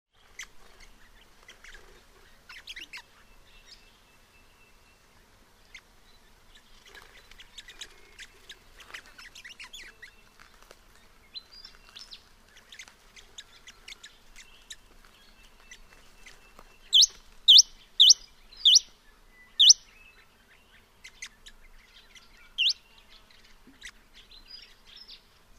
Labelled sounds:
Mulga Parrot (Psephotellus varius)
- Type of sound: call
- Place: Old Calder Highway, Hattah, Victoria, Australia
- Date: 2023-10-19 08:00